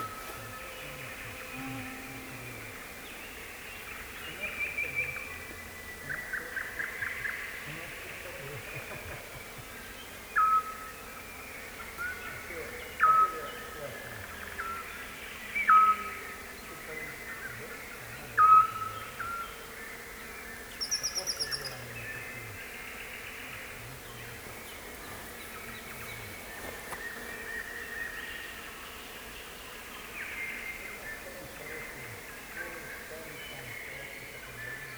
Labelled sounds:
Eurasian Scops Owl (Otus scops)
- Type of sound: song